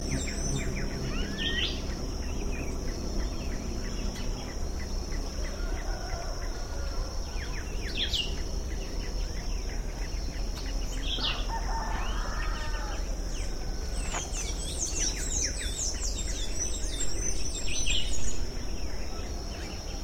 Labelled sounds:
Southern White-fringed Antwren (Formicivora grisea)
- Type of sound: song
- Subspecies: grisea
- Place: Bacia 103, Santarem, Brazil
- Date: 2010-11-20